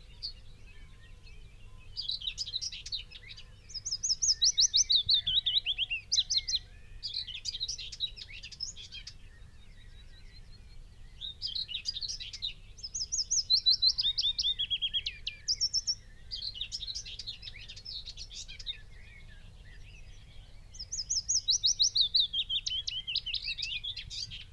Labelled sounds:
Willow Warbler (Phylloscopus trochilus)
- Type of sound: song